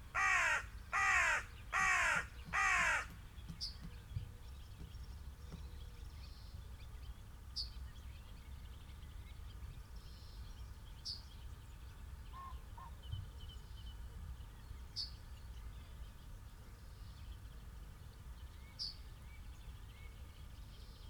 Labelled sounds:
Carrion Crow (Corvus corone)
- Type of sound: call